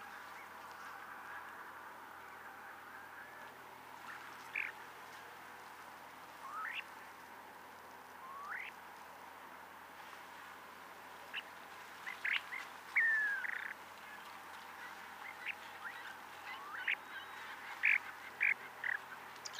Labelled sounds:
Snowy Plover (Charadrius nivosus)
- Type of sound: call